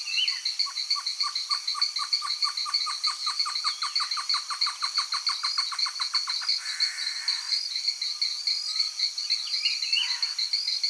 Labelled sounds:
Great Antshrike (Taraba major)
- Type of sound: song